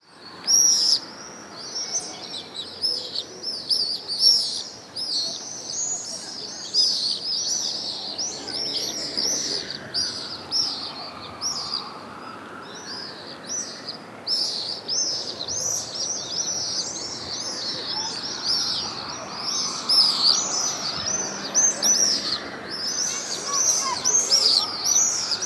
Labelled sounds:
Pallid Swift (Apus pallidus)
- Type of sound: flight call
- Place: Tavira (Porto de Pesca), Tavira, Faro, Portugal
- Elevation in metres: 0
- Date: 2022-06-18 20:33